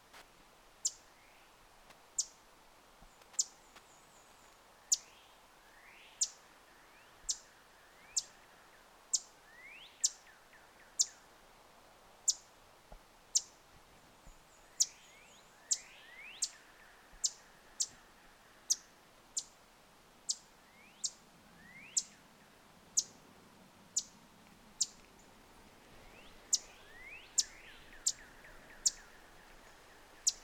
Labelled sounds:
Worm-eating Warbler (Helmitheros vermivorum)
- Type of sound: call
- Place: Fenton River near Lions Field, Mansfield, Tolland County, Connecticut, United States
- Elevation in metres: 70
- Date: 2017-05-11 19:30